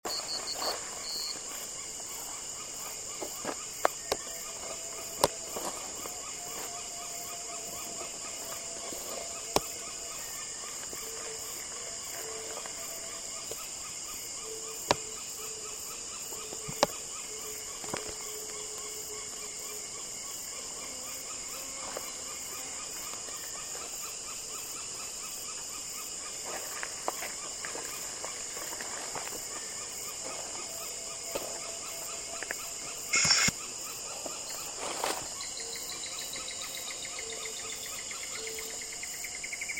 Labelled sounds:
Black Dwarf Hornbill (Horizocerus hartlaubi)
- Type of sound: call
- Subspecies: hartlaubi
- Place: Ebekawopa, nr Kakum National Park, Ghana
- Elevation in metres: 170
- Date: 2014-03-27 09:30
- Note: A single bird calling here, an odd call given as it sat in a large tree at mid-height